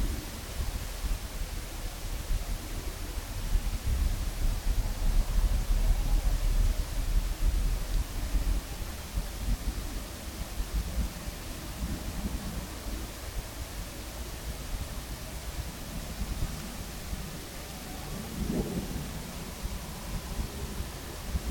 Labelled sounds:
Common Quail (Coturnix coturnix)